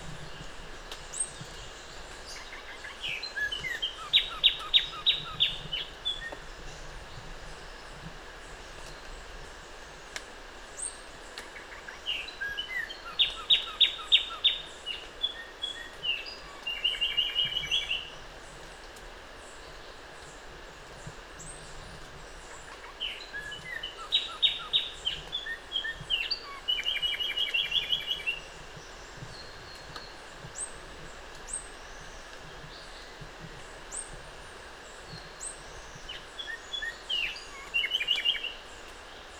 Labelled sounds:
Sepia-brown Wren (Cinnycerthia olivascens)